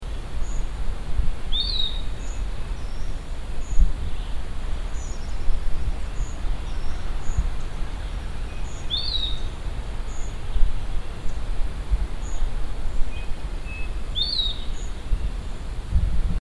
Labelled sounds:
Piratic Flycatcher (Legatus leucophaius)
- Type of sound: call
- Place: Santa Cruz Cabrália, Bahia, Brazil
- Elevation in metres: 130
- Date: 2011-10-27 06:30
- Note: FNJV 29754 - Casa da Floresta